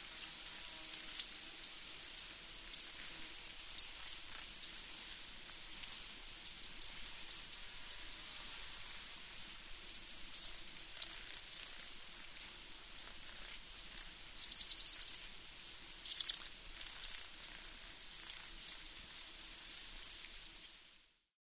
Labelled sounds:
American Bushtit (Psaltriparus minimus)
- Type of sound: call